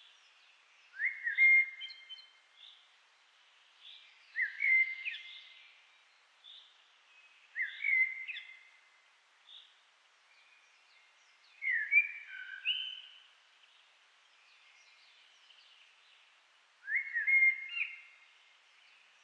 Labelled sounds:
Common Blackbird (Turdus merula)
- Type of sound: song